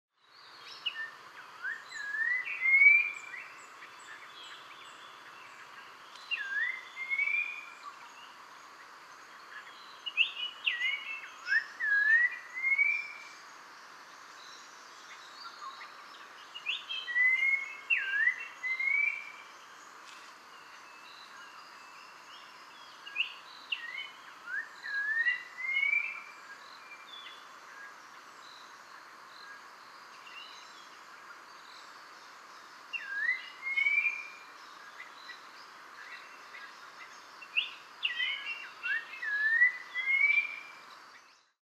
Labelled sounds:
Tanzanian Illadopsis (Illadopsis distans)
- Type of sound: song
- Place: East Usambara lowland forest, Tanga, Tanzania
- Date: 2019-11-06 07:00